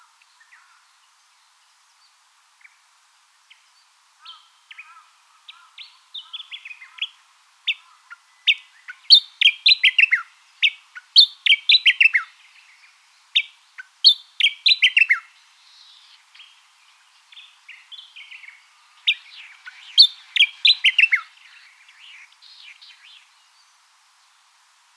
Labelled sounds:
Sakhalin Grasshopper Warbler (Helopsaltes amnicola)
- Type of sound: song
- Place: Kushiro-shi, Hokkaidō, Japan
- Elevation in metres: 20
- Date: 2018-06-12 06:00